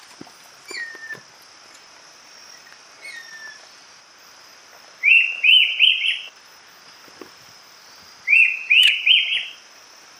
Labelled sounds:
Rufous-tailed Attila (Attila phoenicurus)
- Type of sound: call, song
- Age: adult
- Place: Joinville, Santa Catarina, Brazil
- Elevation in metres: 180
- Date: 2020-02-13 7:50